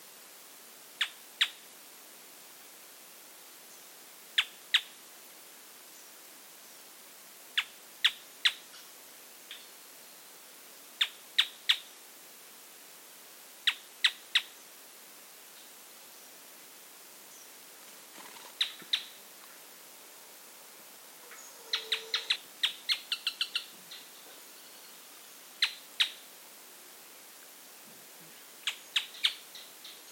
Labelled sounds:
Canebrake Groundcreeper (Clibanornis dendrocolaptoides)
- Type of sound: call, song
- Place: Santa Maria do Oeste, Paraná, Brazil
- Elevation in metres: 1000
- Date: 2022-04-24 09:00